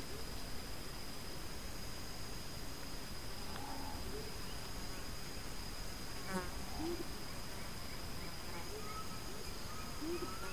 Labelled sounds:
Rusty-breasted Nunlet (Nonnula rubecula)
- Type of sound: song